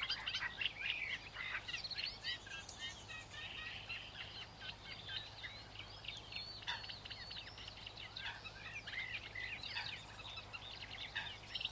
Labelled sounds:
Eurasian Reed Warbler (Acrocephalus scirpaceus)
- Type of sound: song